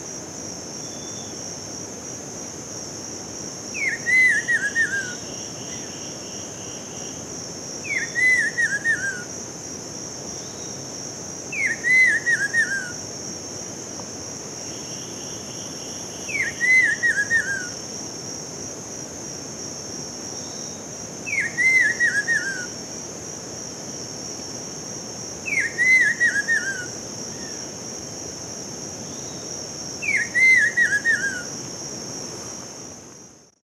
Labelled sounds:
Slate-colored Grosbeak (Saltator grossus)
- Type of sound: song